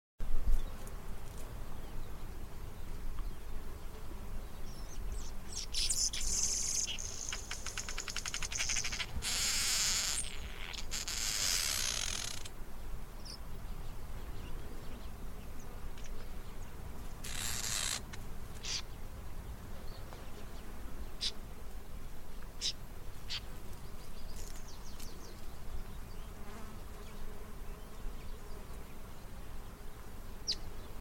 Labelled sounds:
Southern Masked Weaver (Ploceus velatus)
- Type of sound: song
- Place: Morro Peixe, Sao Tome
- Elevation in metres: 20
- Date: 2013-04-20 12:00
- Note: Found near nests in low xeric shrubbery near coast